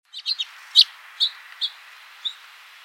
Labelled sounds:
House Finch (Haemorhous mexicanus)
- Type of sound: call
- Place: Madrona City Park, Portland, Multnomah County, Oregon, United States
- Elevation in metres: 60
- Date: 2019-03-07 10:23